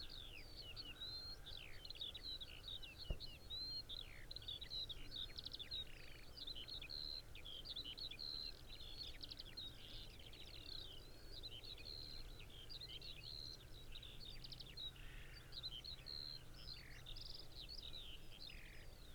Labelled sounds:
Eurasian Skylark (Alauda arvensis)
- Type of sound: song